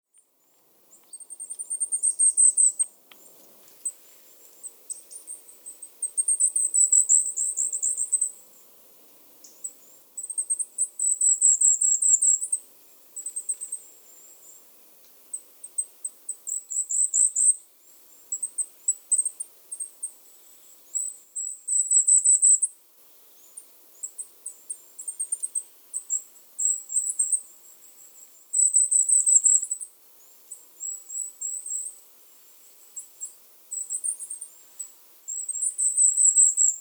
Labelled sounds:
Goldcrest (Regulus regulus)
- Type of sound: call, song
- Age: juvenile
- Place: Høsbjør, Ringsaker, County of Hedmark, Norway
- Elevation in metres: 150
- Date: 2020-08-31 17:08